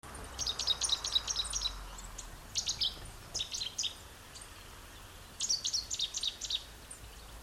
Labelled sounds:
Cetti's Warbler (Cettia cetti)
- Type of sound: song
- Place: brazo del este, sevilla, andalucía, Spain
- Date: 2015-11-13